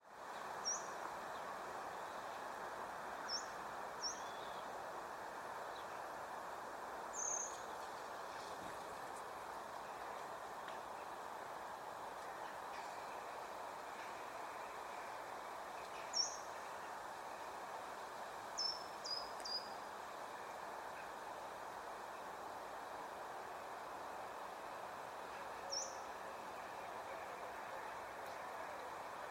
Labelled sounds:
Short-toed Treecreeper (Certhia brachydactyla)
- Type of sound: call
- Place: Brederolaan, Eindhoven, Noord-Brabant, Netherlands
- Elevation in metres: 20
- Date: 2021-09-23 08:20